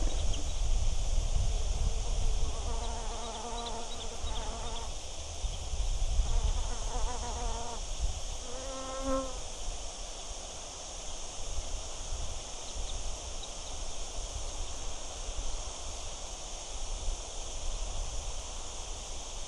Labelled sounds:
Red Crossbill (Loxia curvirostra)